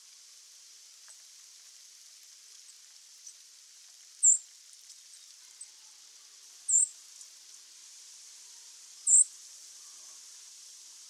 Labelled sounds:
White-throated Sparrow (Zonotrichia albicollis)
- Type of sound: call